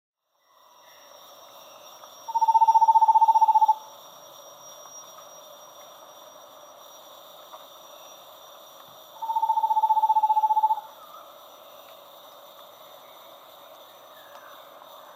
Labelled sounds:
Chestnut-winged Babbler (Cyanoderma erythropterum)
- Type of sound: song
- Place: Jenut Muda trail. Taman Negara, Pahang, Malaysia
- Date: 2014-06-01 10:30